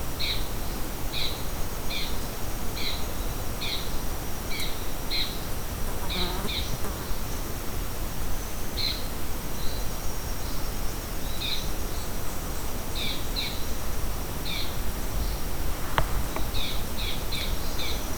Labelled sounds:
Bertoni's Antbird (Drymophila rubricollis)
- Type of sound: call